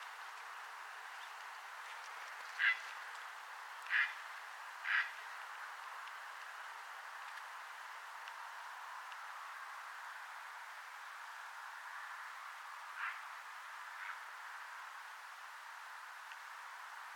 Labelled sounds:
Great Blue Heron (Ardea herodias)
- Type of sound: call, flight call
- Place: Rivers Edge Natural Area, Loveland, Larimer County, Colorado, United States
- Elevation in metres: 1500
- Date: 2015-12-20 14:20
- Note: Small island in gravel pit pond. Five croaks, the last two during flight. Recording amplified, filtered, and other bird sounds spliced out. Locally uncommon but regular in winter